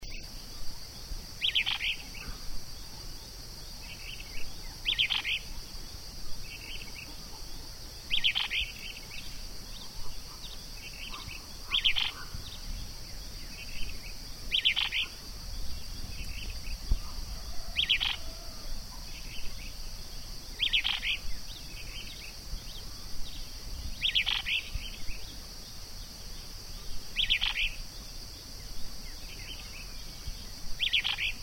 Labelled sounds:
Small-billed Elaenia (Elaenia parvirostris)
- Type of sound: song
- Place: Alrededores Lago Limon (Itiyuro), Salvador Mazza, Salta, Argentina
- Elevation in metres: 700
- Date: 2011-01-14 6:30